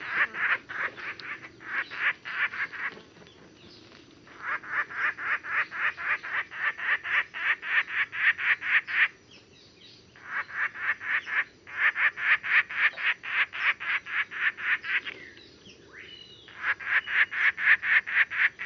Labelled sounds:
Yellow-billed Cacique (Amblycercus holosericeus)
- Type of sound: call
- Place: Sendero de Xocen, Mexico
- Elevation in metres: 30
- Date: 2016-08-12 16:00